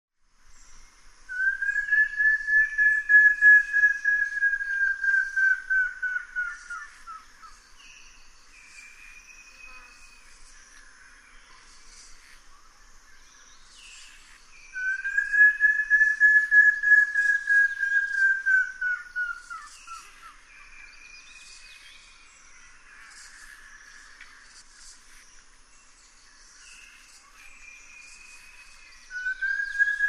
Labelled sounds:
Chocolate-backed Kingfisher (Halcyon badia)
- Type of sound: song
- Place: Budongo Eco lodge, Uganda
- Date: 2022-06-17 17:30